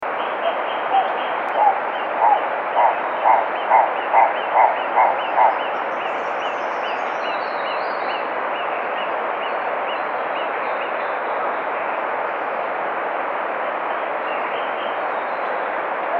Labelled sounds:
Fischer's Turaco (Tauraco fischeri)
- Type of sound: song
- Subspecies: fischeri
- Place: Amani Forest Reserve, Road to Amani from Muheza, Tanga Region, Tanzania
- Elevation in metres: 420
- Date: 2017-10-18 07:15